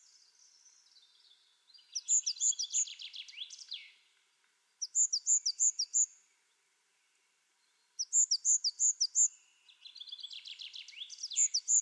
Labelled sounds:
Eurasian Blue Tit (Cyanistes caeruleus)
- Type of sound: aberrant, subsong
- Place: Poigny-la-Forêt, Yvelines, Île-de-France, France
- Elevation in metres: 150
- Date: 2021-04-18 18:00